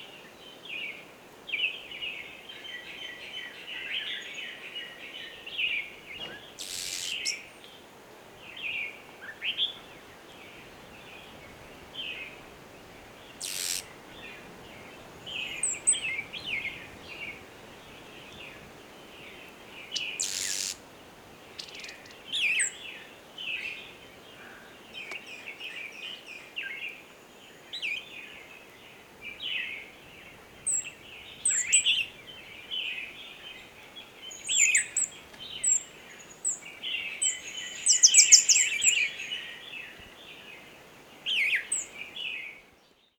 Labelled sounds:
Mauritius Fody (Foudia rubra)
- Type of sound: call